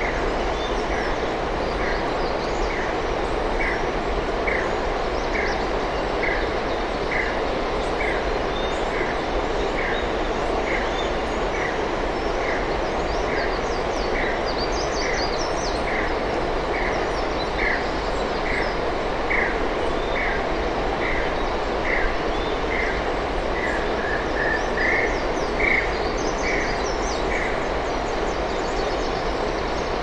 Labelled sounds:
Tawny-breasted Tinamou (Nothocercus julius)
- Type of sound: song